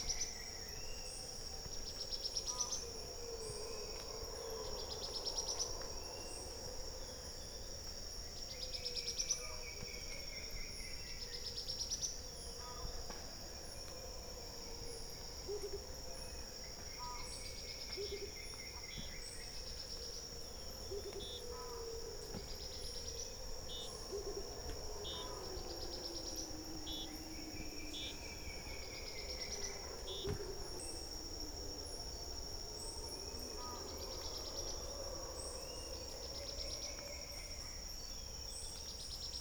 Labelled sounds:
Plain Xenops (Xenops minutus)
- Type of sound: song